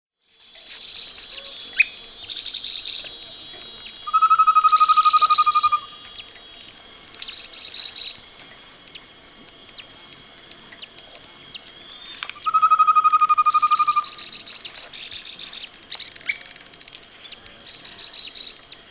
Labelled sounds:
Amazonian Pygmy Owl (Glaucidium hardyi)
- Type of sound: song
- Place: Brazil Cristalino Jungle Lodge, MT, Brazil
- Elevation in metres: 200
- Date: 2011-08-16 8:35